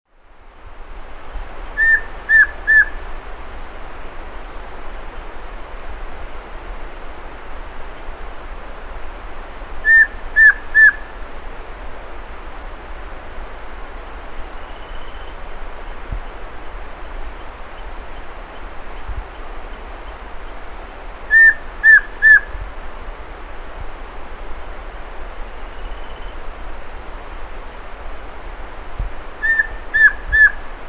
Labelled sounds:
Red-and-white Antpitta (Grallaria erythroleuca)
- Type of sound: song
- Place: Rocotal, Manu Road, Cusco, Peru
- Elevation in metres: 2400
- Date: 2009-05-30 11:20